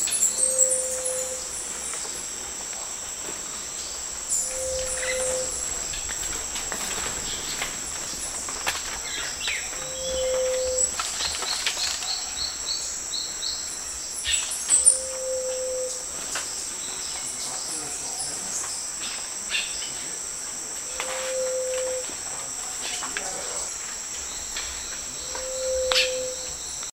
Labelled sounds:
Grey-chested Dove (Leptotila cassinii)
- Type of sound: call